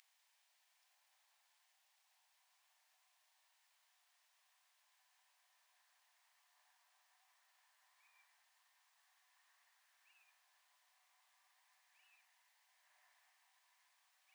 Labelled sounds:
Little Owl (Athene noctua)
- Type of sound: call
- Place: Saint-Gervais-en-Belin, Sarthe, Pays de la Loire, France
- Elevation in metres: 50
- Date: 2024-01-26 17:30